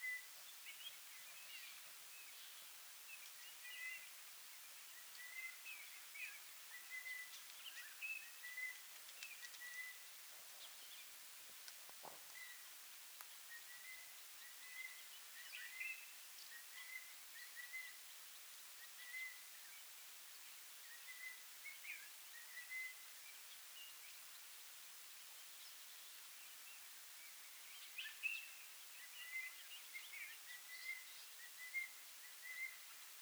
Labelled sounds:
Angolan Cave Chat (Cossypha ansorgei)
- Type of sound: call